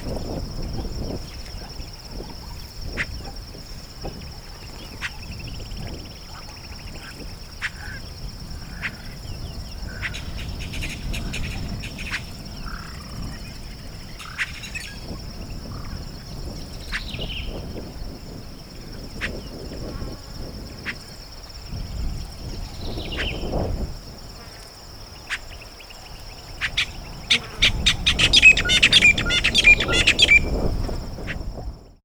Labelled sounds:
Red-billed Buffalo Weaver (Bubalornis niger)
- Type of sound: call